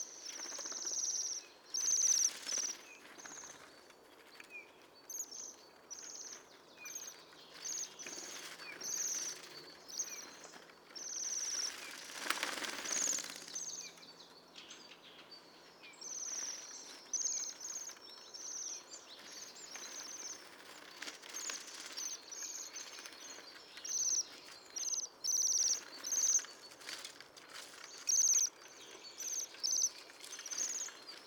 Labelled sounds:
Bohemian Waxwing (Bombycilla garrulus)
- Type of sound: call